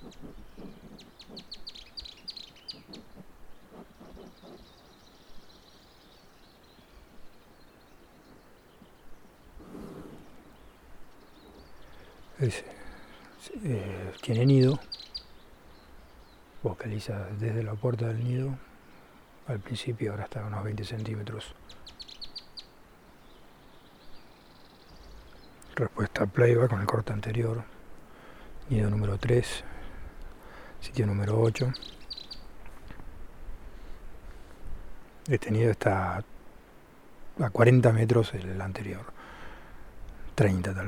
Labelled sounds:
Buff-winged Cinclodes (Cinclodes fuscus)